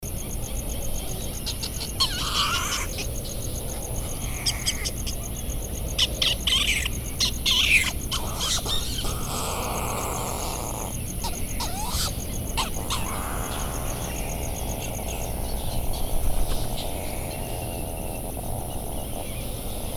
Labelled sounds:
Bonin Petrel (Pterodroma hypoleuca)
- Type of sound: call, flight call
- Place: Sand Island Midway Atoll, United States
- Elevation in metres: 3
- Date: 2012-03-14 22:00
- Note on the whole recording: Bonin petrel soundscape ... recorded on the pathway to 'All hands Club' ... in total darkness